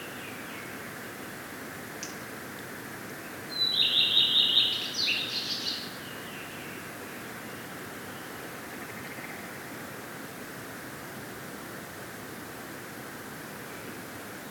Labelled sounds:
Common Redstart (Phoenicurus phoenicurus)
- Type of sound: song